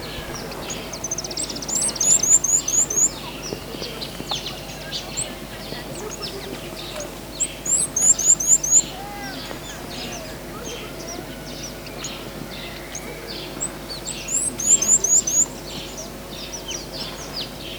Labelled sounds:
Red-cheeked Cordon-bleu (Uraeginthus bengalus)
- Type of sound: call, song
- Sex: male
- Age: adult
- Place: North Karachuonyo (near Kendu Bay), East Karachuonyo, Homa Bay County, Kenya
- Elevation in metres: 1200
- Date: 2023-05-30 16:30